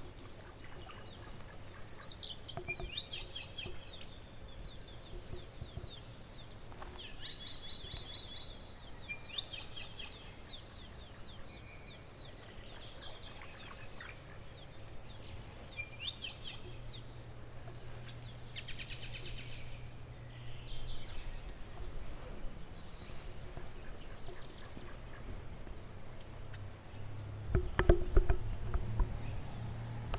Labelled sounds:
Carib Grackle (Quiscalus lugubris)
- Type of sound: song